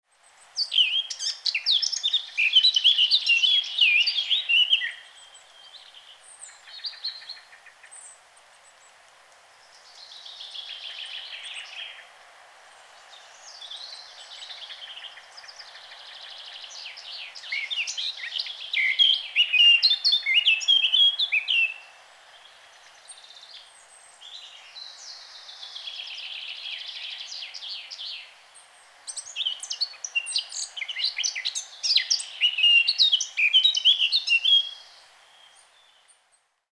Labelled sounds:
Eurasian Blackcap (Sylvia atricapilla)
- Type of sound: song
- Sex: male
- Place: Hornborgasjön, Västra Götaland, Sweden
- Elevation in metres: 120
- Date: 1965-05-30 00:00